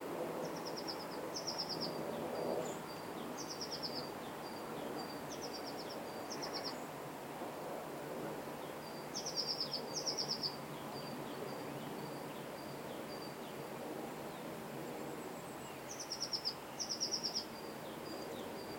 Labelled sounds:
Eurasian Blue Tit (Cyanistes caeruleus)
- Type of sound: call, song
- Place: Neuburg-Schrobenhausen (near Neuburg), Oberbayern, Bayern, Germany
- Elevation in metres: 380
- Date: 2015-03-25 08:00